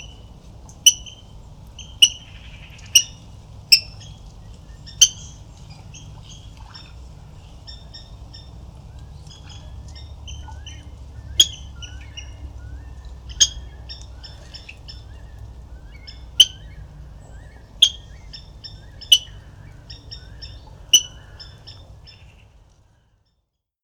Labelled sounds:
Water Rail (Rallus aquaticus)
- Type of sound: call